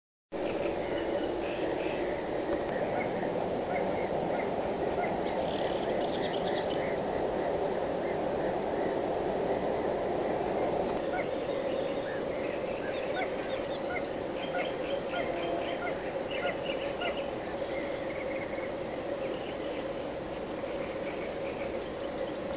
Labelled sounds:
Little Crake (Zapornia parva)
- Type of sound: call
- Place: Gmina Przeciszów (near Przeciszów), oświęcimski, małopolskie, Poland
- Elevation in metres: 220
- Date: 2015-05-22 21:00